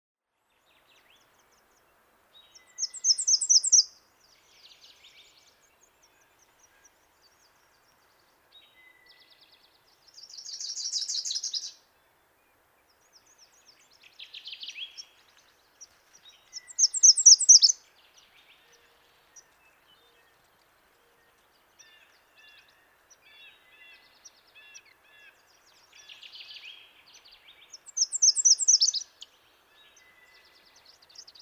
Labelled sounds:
Nashville Warbler (Leiothlypis ruficapilla)
- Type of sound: song
- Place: Huron National Forest, near Mio, Michigan, United States
- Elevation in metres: 360
- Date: 2011-05-16 06:30